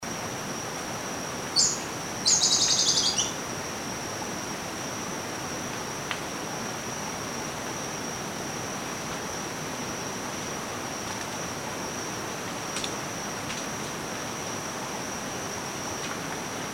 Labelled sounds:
Rufous-browed Tyrannulet (Phylloscartes superciliaris)
- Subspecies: griseocapillus